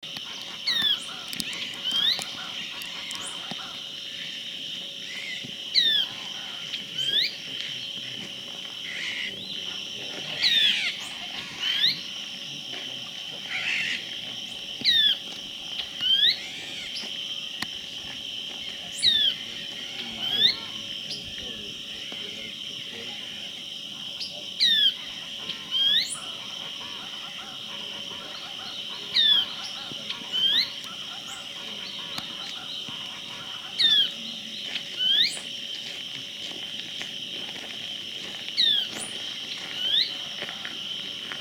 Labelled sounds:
White-lored Spinetail (Synallaxis albilora)
- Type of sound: song
- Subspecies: albilora
- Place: Rio Claro region, Poconé, Mato Grosso, Brazil
- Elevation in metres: 120
- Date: 2015-10-11 11:00
- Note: Bird was moving around in a small tree directly above